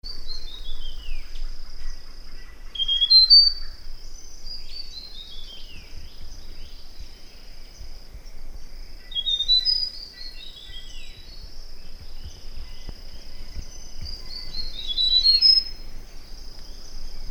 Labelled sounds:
Yellow-bellied Warbler (Abroscopus superciliaris)
- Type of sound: song
- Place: Seima Biodiversity Conservation Area - ONP Trail, Cambodia
- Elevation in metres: 130
- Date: 2012-03-19 09:00
- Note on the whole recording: This cut has the most often heard rising series of notes but also some other less often heard rather Cyornis-like calls